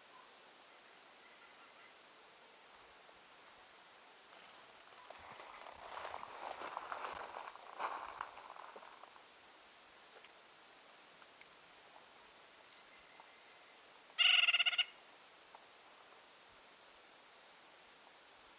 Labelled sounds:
White-breasted Nuthatch (Sitta carolinensis)